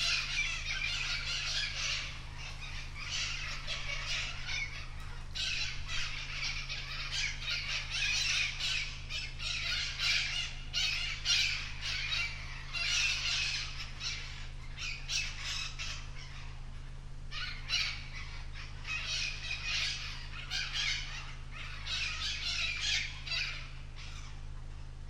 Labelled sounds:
Mitred Parakeet (Psittacara mitratus)
- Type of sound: call